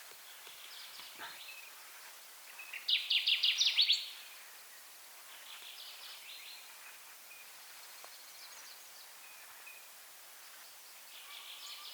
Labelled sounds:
Kirtland's Warbler (Setophaga kirtlandii)
- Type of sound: song
- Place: Curtis & Kobbs Rd, Michigan, United States
- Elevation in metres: 240
- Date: 2018-05-12 07:30
- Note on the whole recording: Natural vocalization in young Jack Pine